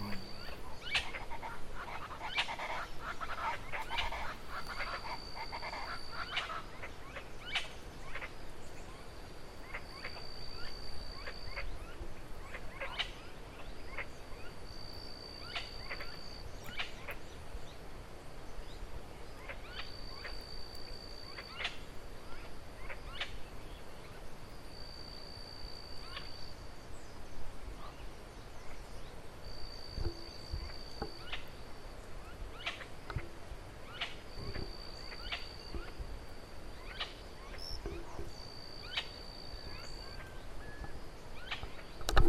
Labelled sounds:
Colombian Chachalaca (Ortalis columbiana)